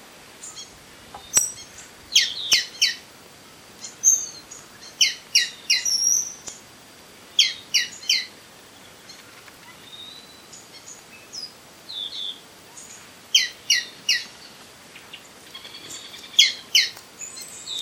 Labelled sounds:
Pearly-vented Tody-Tyrant (Hemitriccus margaritaceiventer)
- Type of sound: alarm call
- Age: adult
- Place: Santa Rita do Novo Destino, Goiás, Chácara Jayrson, Brazil
- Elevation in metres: 500
- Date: 2020-07-25 8:57